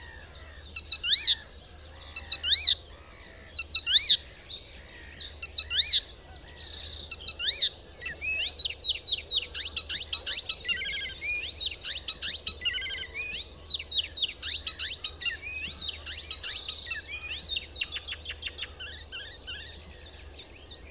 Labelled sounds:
Icterine Warbler (Hippolais icterina)
- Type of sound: song